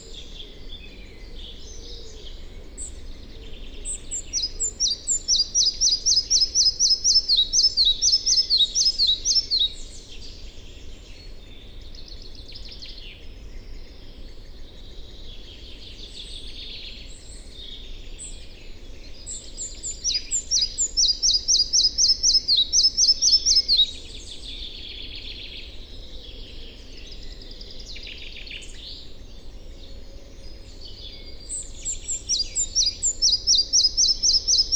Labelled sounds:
Red-breasted Flycatcher (Ficedula parva)
- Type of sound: song